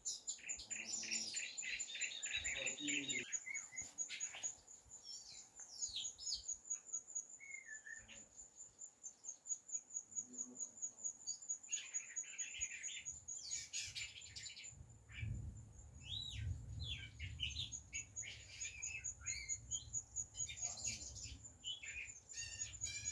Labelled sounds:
Mocking Cliff Chat (Thamnolaea cinnamomeiventris)